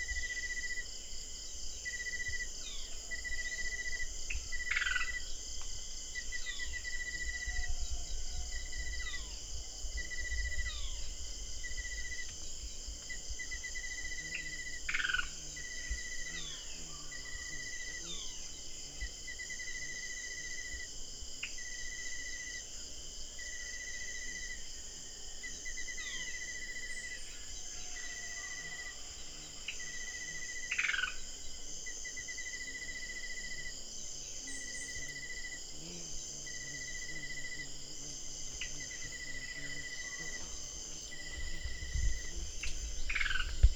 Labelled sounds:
Rusty-fronted Tody-Flycatcher (Poecilotriccus latirostris)